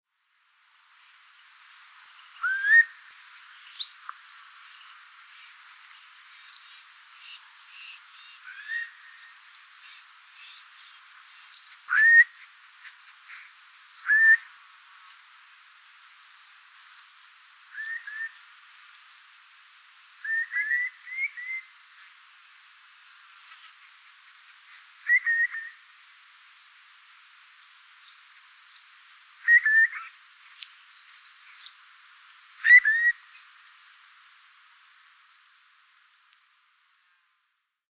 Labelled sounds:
Eurasian Curlew (Numenius arquata)
- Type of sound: flight call
- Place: Naturpark Stromberg-Heuchelberg, Baden-Württemberg, Germany
- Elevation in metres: 220
- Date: 2014-08-22
- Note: One bird joins a group of five birds in flight, then they are heading southwest in V-formation. Vagrants. Farmland, sunny, late morning